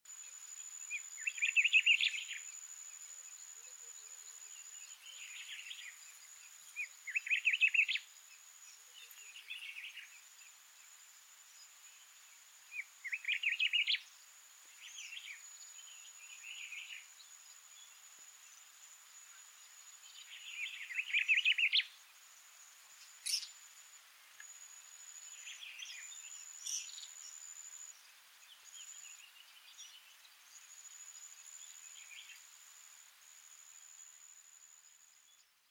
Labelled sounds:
Whistling Cisticola (Cisticola lateralis)
- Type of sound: song
- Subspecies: lateralis
- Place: Plateau NE of Coyah, Guinea
- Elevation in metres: 260
- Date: 2016-09-03 12:30
- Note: Three birds singing simultaneously